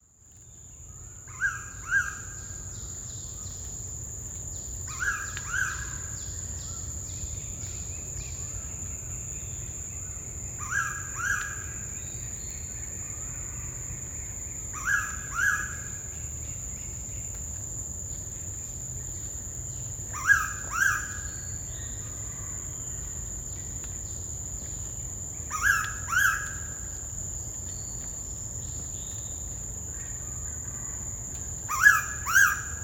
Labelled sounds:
Mangrove Pitta (Pitta megarhyncha)
- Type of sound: song
- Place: Pasir Ris Park, Singapore
- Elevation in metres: 10
- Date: 2021-02-27 07:00